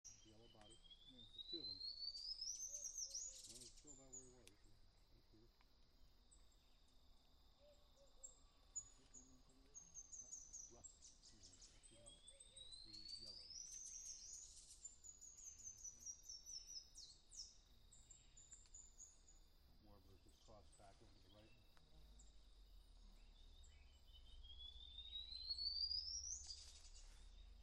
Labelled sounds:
Yungas Warbler (Basileuterus punctipectus)
- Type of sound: song
- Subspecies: punctipectus
- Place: Miguelito Pipeline Rd., Cochabamba dept., Bolivia
- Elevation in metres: 1700
- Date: 2016-09-12 08:00
- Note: Prior to playback; same bird as in XC353607 (and XC349139)